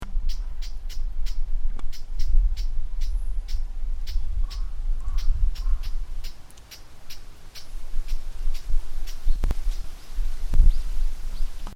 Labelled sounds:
Japanese Bush Warbler (Horornis diphone)
- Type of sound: call
- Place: Maioka Park, Japan
- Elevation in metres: 60
- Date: 2011-04-12 8:30